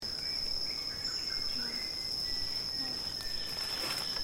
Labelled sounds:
Yellow Longbill (Macrosphenus flavicans)
- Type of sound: song
- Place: Mbam et Djerem National Park, WCS research station for Chimpanzee studies, main camp, Cameroon
- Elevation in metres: 750
- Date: 2019-03-04 09:00
- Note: More cuts of the males in forest interior, but from a different position. However, same habitat conditions